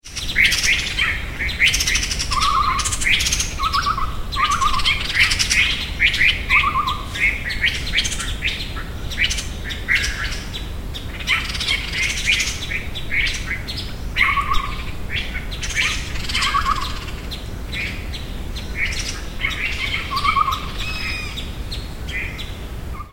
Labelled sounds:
Red-billed Scimitar Babbler (Pomatorhinus ochraceiceps)
- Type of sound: song, flock of five to six birds
- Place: Yingjiang, Hornbill Valley, Yunnan Sheng, China
- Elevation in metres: 700
- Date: 2016-02-12 17:13